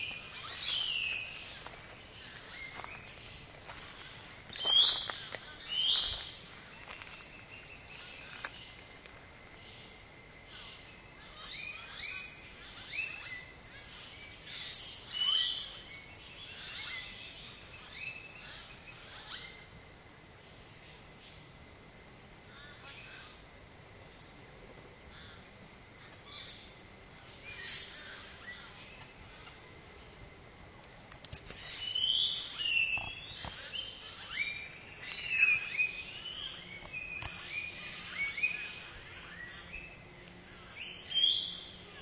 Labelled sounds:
Southern Hill Myna (Gracula indica)
- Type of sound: near its nesting hole